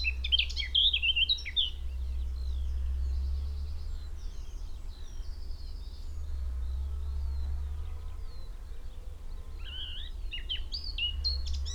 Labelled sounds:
Eurasian Blackcap (Sylvia atricapilla)
- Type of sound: song